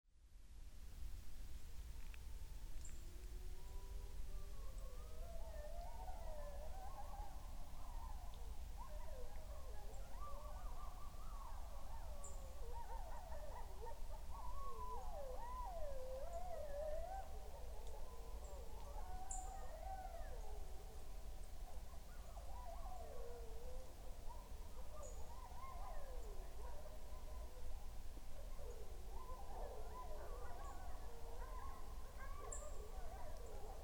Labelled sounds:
Song Thrush (Turdus philomelos)
- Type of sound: nocturnal flight call
- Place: Akcja Siemianowka Bird Ringing Station (near Siemianowka), Podlaskie Voivodeship, Poland
- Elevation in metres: 150
- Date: 2021-09-28 05:00